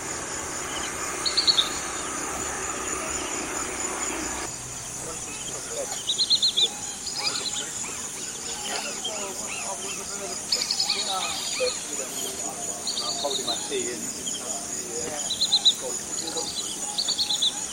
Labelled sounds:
Wandering Whistling Duck (Dendrocygna arcuata)
- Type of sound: call
- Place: Lolayan, Bolaang Mongondow, North Sulawesi, Indonesia
- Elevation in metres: 300
- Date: 2014-09-14 16:30